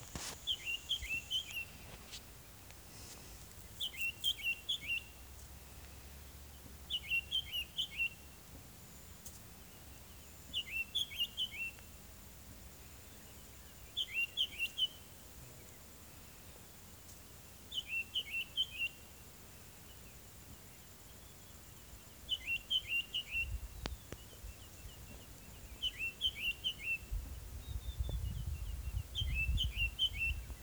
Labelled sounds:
White-browed Scrub Robin (Cercotrichas leucophrys)
- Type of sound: song
- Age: adult
- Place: Namwala, Southern Province, Zambia
- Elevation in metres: 1100
- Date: 2019-09-12 09:42
- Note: In dry scrub woodland on shore of lake, calling from dense tangle of branches